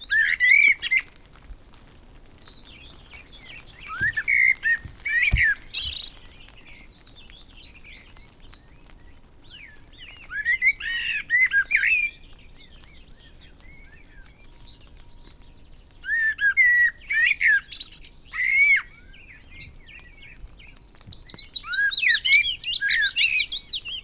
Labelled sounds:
Common Blackbird (Turdus merula)
- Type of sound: song